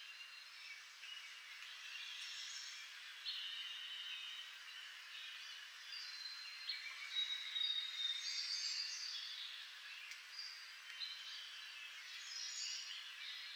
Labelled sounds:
Hammond's Flycatcher (Empidonax hammondii)
- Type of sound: song